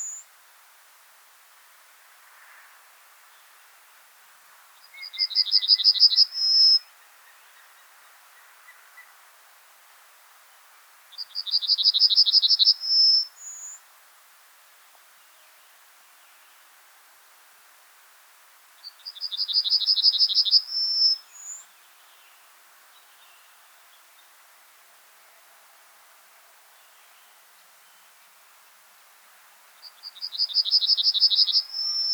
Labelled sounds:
Yellowhammer (Emberiza citrinella)
- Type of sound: song